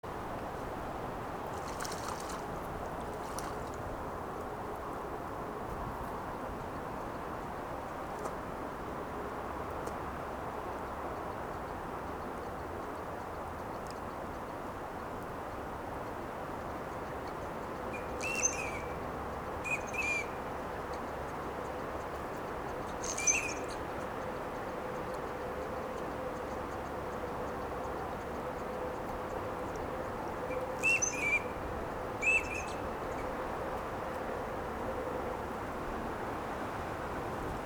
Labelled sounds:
Eurasian Teal (Anas crecca)
- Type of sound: song
- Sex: male
- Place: Noyabrsk, Gorod Noyabr'sk, Yamalo-Nenetskiy, Russian Federation
- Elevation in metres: 100
- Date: 2018-05-28 04:00